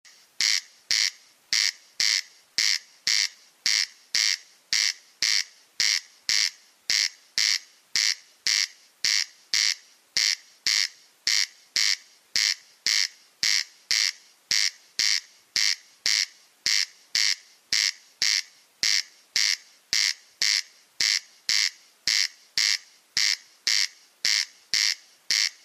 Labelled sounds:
Corn Crake (Crex crex)
- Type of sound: song
- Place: Saetre, Radoey, Hordaland, Norway
- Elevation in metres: 35
- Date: 2011-06-10 01:30